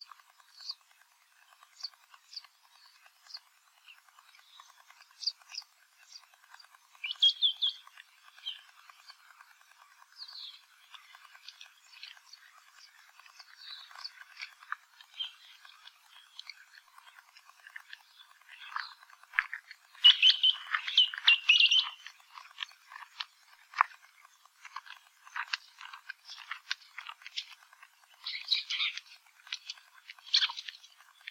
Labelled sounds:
Somali Starling (Onychognathus blythii)
- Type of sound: call
- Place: Wadi Mahaarf, Socotra, Hadhramaut Governorate, Yemen
- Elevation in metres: 150
- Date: 2000-02-28 09:30
- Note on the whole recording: Small group at campsite. Processed in Audacity (noise reduce, high-pass filter, normalise, amplify)